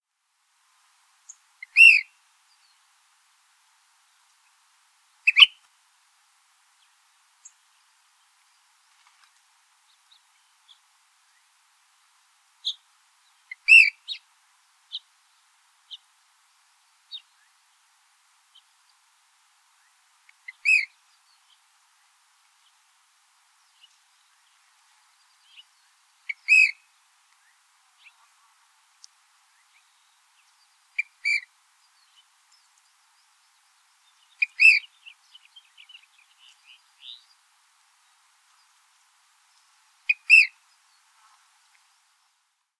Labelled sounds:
Ash-throated Flycatcher (Myiarchus cinerascens)
- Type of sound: song
- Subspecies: cinerascens
- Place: United States Beaver Dam Wash, Washington County, Utah, United States
- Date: 2011-05-21 12:32